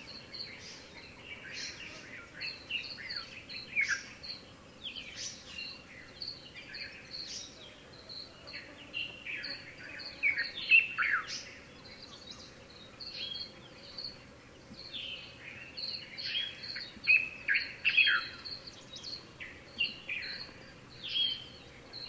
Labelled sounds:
White-spectacled Bulbul (Pycnonotus xanthopygos)
- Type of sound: song